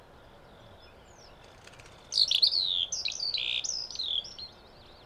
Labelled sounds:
Eurasian Skylark (Alauda arvensis)
- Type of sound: song
- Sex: male
- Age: adult
- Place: Wartburgkreis (near Werra-Suhl-Tal), Kassel, Thüringen, Germany
- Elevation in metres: 220
- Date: 2022-06-01 07:45
- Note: song from flushed bird